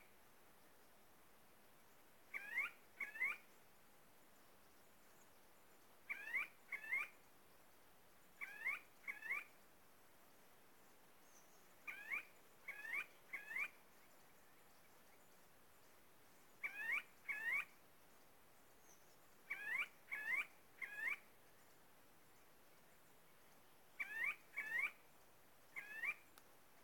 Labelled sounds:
Ruddy Foliage-gleaner (Clibanornis rubiginosus)
- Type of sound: call